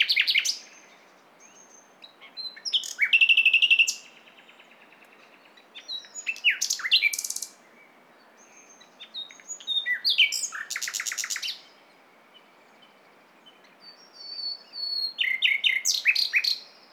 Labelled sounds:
Common Nightingale (Luscinia megarhynchos)
- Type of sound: song